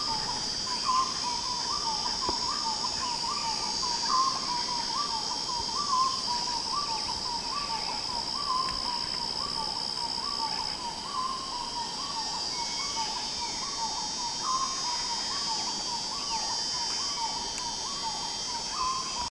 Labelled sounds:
Spotted Wood Quail (Odontophorus guttatus)
- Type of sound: song